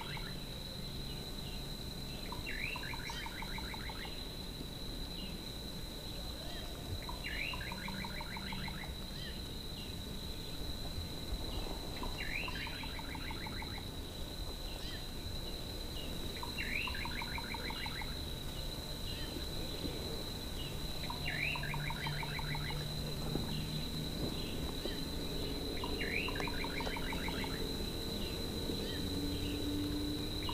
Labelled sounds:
Little Nightjar (Setopagis parvula)
- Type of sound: song